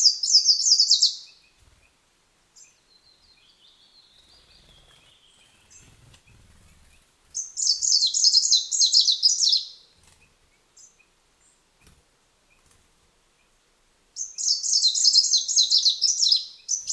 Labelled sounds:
Greenish Warbler (Phylloscopus trochiloides)
- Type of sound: song